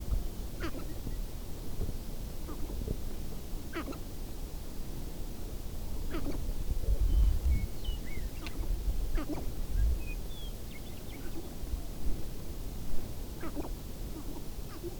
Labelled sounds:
Sharp-tailed Grouse (Tympanuchus phasianellus)
- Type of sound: call, song
- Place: Whitlash, Liberty County, Montana, United States
- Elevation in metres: 1200
- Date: 2017-04-07 08:10